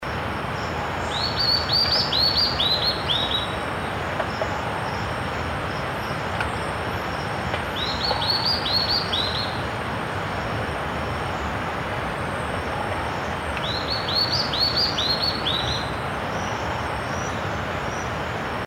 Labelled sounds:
Spot-backed Antbird (Hylophylax naevius)
- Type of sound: song
- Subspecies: theresae
- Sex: male
- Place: Napo: km 35 Narupa-Loreto road, Ecuador
- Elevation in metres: 1080
- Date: 1996-12-17